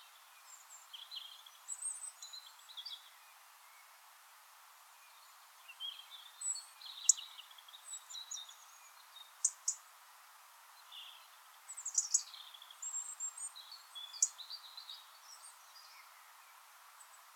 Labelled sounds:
European Robin (Erithacus rubecula)
- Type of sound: song